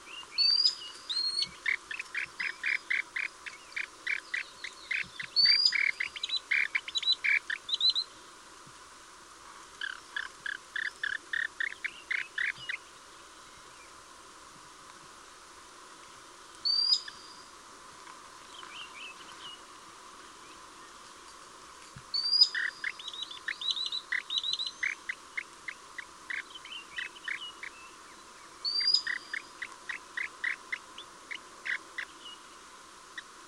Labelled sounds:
Common Sandpiper (Actitis hypoleucos)
- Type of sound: call
- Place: Palojoki, Hetta, Finland
- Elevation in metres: 307
- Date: 2012-06-29 03:40
- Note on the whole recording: Bird was warming chicks in -1C and bright sun